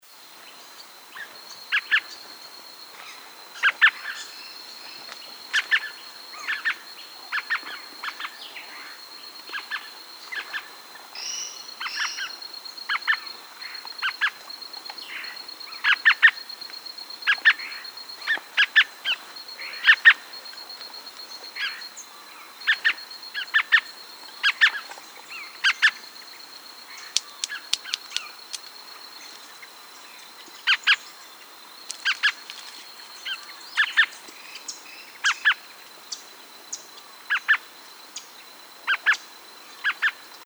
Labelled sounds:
Rufous-margined Antwren (Herpsilochmus rufimarginatus)
- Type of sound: call
- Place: Chapada Diamantina. Bonito, Brazil
- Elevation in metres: 1000
- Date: 1999-05-06 06:18